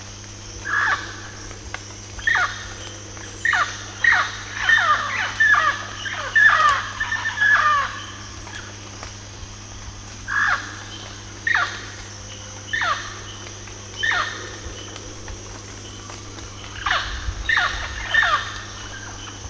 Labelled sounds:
Southern Mealy Amazon (Amazona farinosa)
- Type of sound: call
- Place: Cocha Cashu Biological Station, Manu National Park, Peru
- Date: 2001-09-05
- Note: Certainty: 90%. calls. Habitat: Evergreen lowland forest, Flood plain forest. Ref: CC6A036